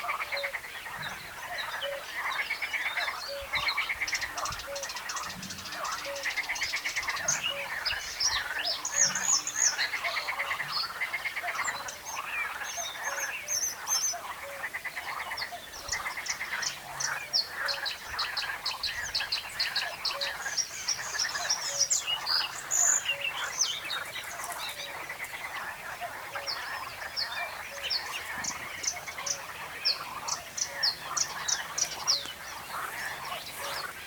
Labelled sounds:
Bluethroat (Luscinia svecica)
- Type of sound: song